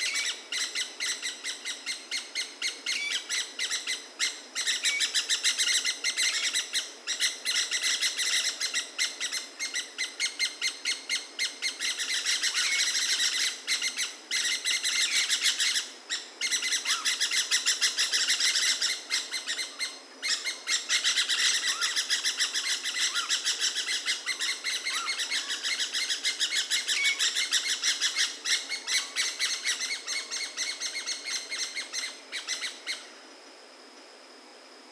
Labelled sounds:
Pearly Parakeet (Pyrrhura lepida)